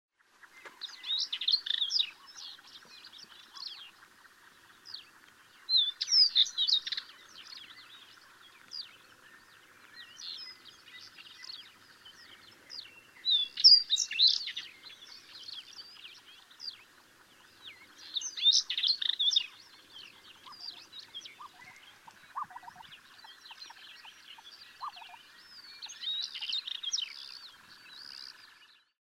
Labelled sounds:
African Stonechat (Saxicola torquatus)
- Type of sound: song
- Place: Kalwelwa area, Mwinilunga, North-Western province, Zambia
- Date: 2019-09-21 05:10
- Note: Pre-dawn song